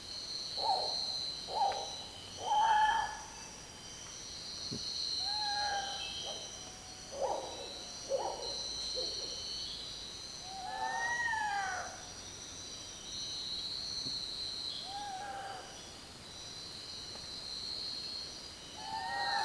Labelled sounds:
Mottled Owl (Strix virgata)